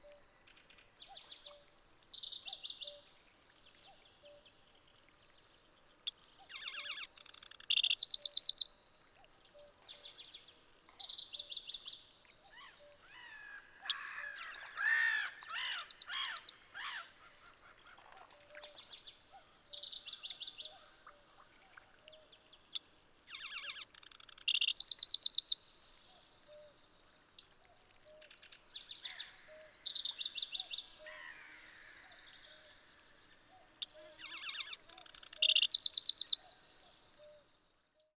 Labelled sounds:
Pallas's Grasshopper Warbler (Helopsaltes certhiola)
- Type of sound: song